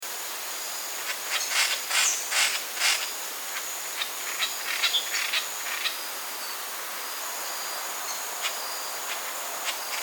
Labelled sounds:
Black-crowned Tityra (Tityra inquisitor)
- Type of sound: call
- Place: Campo Mourão, Parana, Brazil
- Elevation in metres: 650
- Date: 2012-03-31 16:00